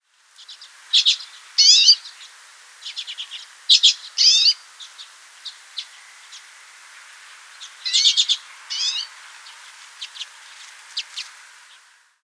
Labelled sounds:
Common Redpoll (Acanthis flammea)
- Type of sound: call
- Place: Træna, Nordland, Norway
- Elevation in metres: 0
- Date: 2015-09-23 08:00